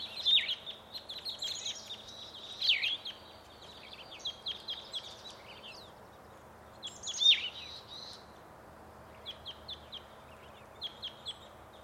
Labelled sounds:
Plumbeous Vireo (Vireo plumbeus)
- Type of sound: song
- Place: Grand Canyon Village, Coconino County, Arizona, United States
- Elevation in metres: 2100
- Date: 2015-05-06 07:08